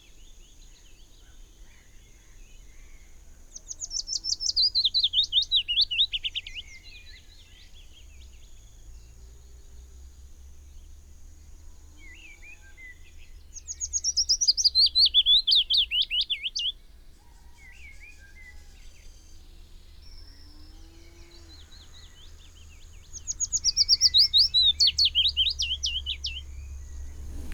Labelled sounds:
Willow Warbler (Phylloscopus trochilus)
- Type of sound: song